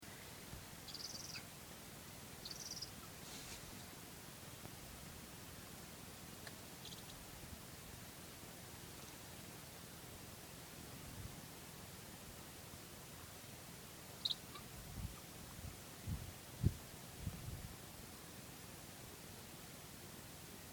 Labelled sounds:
Wedge-tailed Eagle (Aquila audax)
- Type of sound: alarm call
- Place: Pannawonica, Western Australia, Australia
- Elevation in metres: 180
- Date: 2012-09-19 07:51
- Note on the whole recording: Calling eagle pinned down on the ground by another Wedge-tailed Eagle. Called each time the dominant eagle looked like it was putting added pressure on it. Amazing to watch from our car window. Possibly a juvenile?